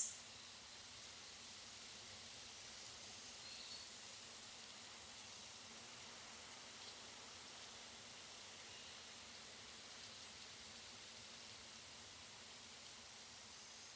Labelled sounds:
Blackburnian Warbler (Setophaga fusca)
- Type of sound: song